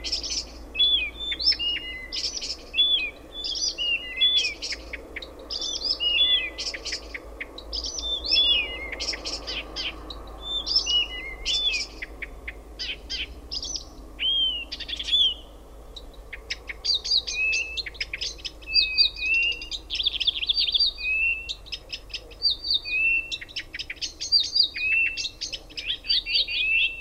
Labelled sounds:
Blyth's Reed Warbler (Acrocephalus dumetorum)